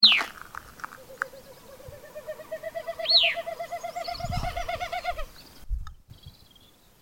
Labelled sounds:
Grey-cheeked Thrush (Catharus minimus)
- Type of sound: call
- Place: Salmon Lake, Nome Census Area, Alaska, United States
- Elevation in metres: 140
- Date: 2017-06-04 08:00